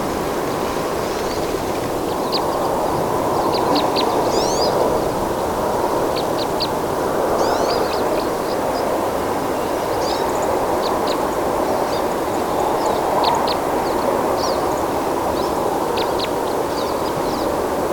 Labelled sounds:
Red Crossbill (Loxia curvirostra)
- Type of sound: flight call
- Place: Wright Station Road, near Lac La Hache, Cariboo, British Columbia, Canada
- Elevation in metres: 850
- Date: 2019-04-01 11:06
- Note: Recorded in an area with extensive Douglas-fir with scattered aspens. Equipment: Sony PCM-M10 recorder, Sennheiser ME62 microphone, and a Telinga 22 inch parabola hand-held. Edits: trimmed and normalized to -3 dB